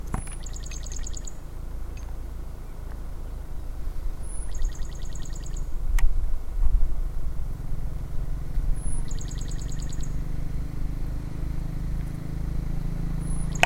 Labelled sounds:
Tumbes Sparrow (Rhynchospiza stolzmanni)
- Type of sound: song
- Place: Zapotillo (near relleno sanitario), Loja, Ecuador
- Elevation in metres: 300
- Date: 2015-02-12 10:00